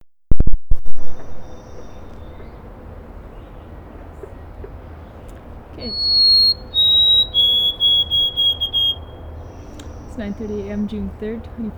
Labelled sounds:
White-throated Sparrow (Zonotrichia albicollis)
- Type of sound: song
- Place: Slave Lake, Canada
- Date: 2016-06-03 09:30